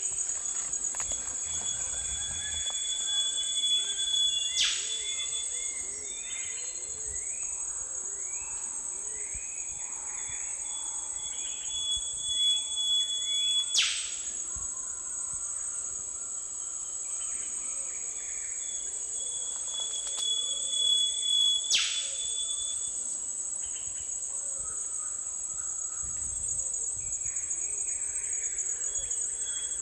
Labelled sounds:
Blue Jewel-babbler (Ptilorrhoa caerulescens)
- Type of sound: song